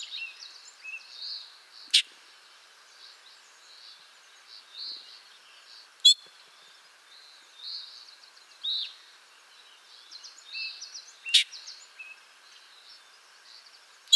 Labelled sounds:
Hooded Oriole (Icterus cucullatus)
- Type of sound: call